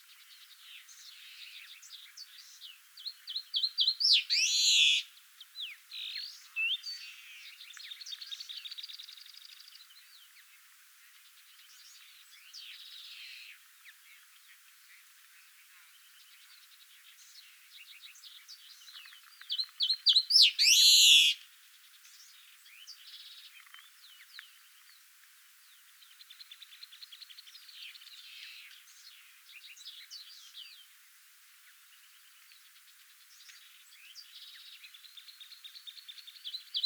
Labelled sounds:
Long-tailed Meadowlark (Leistes loyca)